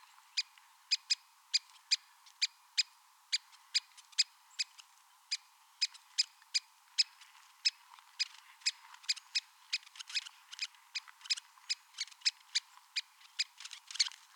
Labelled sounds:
Lesser Spotted Woodpecker (Dryobates minor)